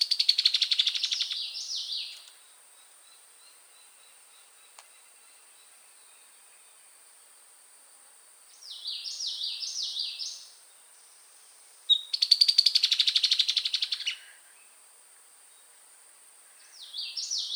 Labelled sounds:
Abert's Towhee (Melozone aberti)
- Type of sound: song